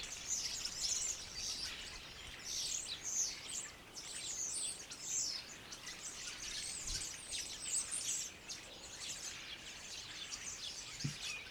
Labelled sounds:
Common Starling (Sturnus vulgaris)
- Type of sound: call